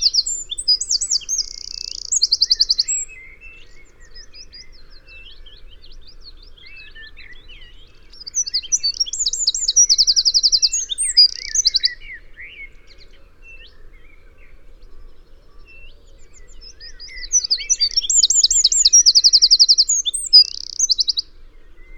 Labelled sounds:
Eurasian Wren (Troglodytes troglodytes)
- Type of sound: song